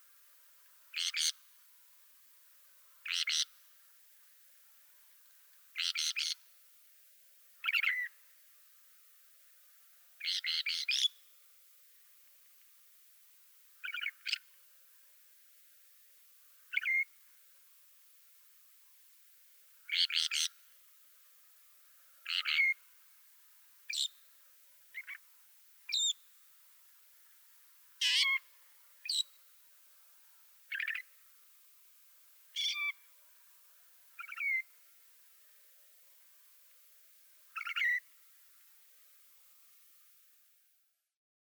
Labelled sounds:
Loggerhead Shrike (Lanius ludovicianus)
- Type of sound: song